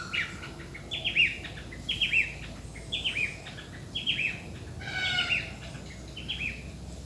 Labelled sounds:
White-gaped Honeyeater (Stomiopera unicolor)
- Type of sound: song
- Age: adult
- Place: Moth Block (Casuarina Coastal Reserve Land Care Group) (near Tiwi), Darwin Municipality, Northern Territory, Australia
- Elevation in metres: 10
- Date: 2021-11-20 07:10